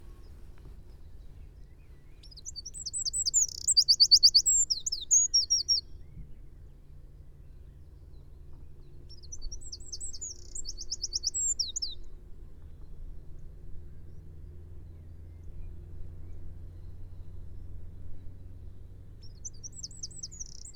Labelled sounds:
Eurasian Wren (Troglodytes troglodytes)
- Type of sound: song
- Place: Ryedale District (near West Lutton), North Yorkshire, England, United Kingdom
- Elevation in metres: 90
- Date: 2017-03-31 08:00